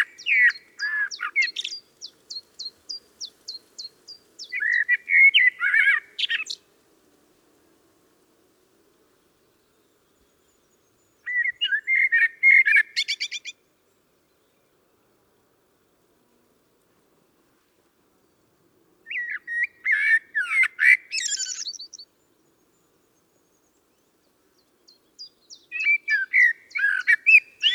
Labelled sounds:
Common Blackbird (Turdus merula)
- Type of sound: song